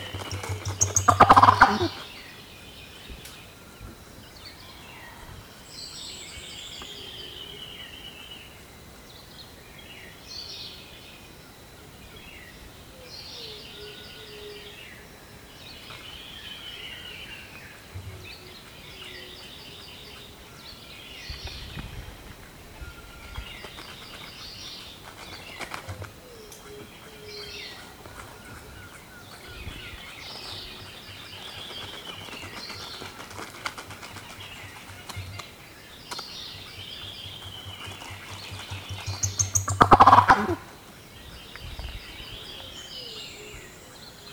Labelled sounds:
Ocellated Turkey (Meleagris ocellata)
- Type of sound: song